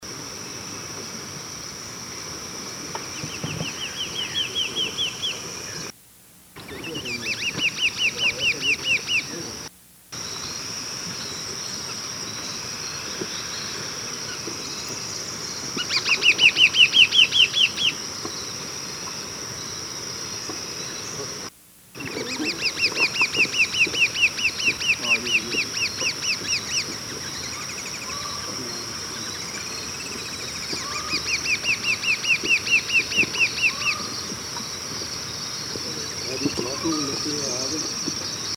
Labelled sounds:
Yellow-cheeked Becard (Pachyramphus xanthogenys)
- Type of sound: song
- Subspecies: xanthogenys
- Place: Napo: km 3 Narupa-Loreto road, Ecuador
- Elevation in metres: 1050
- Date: 1992-09-14 17:35